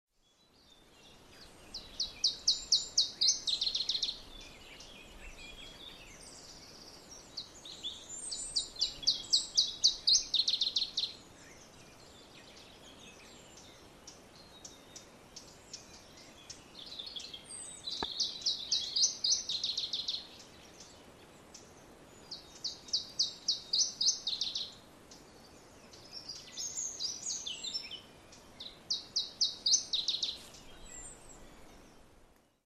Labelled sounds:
Iberian Chiffchaff (Phylloscopus ibericus)
- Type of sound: song
- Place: Sierra de las Nieves (near Ojén), Málaga, Andalucía, Spain
- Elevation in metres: 400
- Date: 2014-03-23